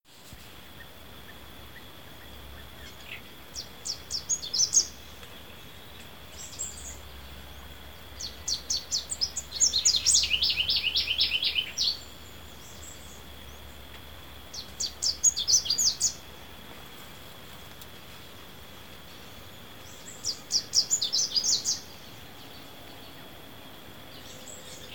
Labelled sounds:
Chestnut-capped Warbler (Basileuterus delattrii)
- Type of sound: song
- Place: Los Santos, Santander, Colombia
- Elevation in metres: 1600
- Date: 2017-08-13 06:30